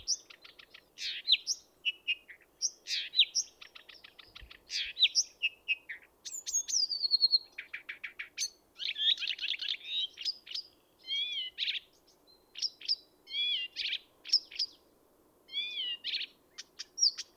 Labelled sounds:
Blyth's Reed Warbler (Acrocephalus dumetorum)
- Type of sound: song